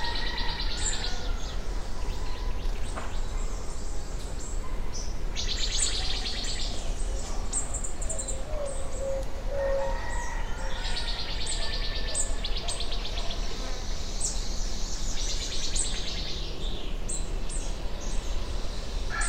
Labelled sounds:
San Andres Vireo (Vireo caribaeus)
- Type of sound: song
- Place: Big Pond, San Andres isla, Colombia
- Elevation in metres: 50
- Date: 2016-04-20 08:30